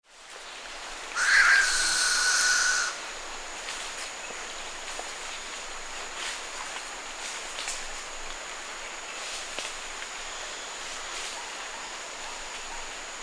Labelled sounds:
Yellow-throated Woodpecker (Piculus flavigula)
- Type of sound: canto
- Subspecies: magnus
- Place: Ramal Novo Horizonte, Brazil
- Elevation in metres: 85
- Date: 2018-07-11 10:50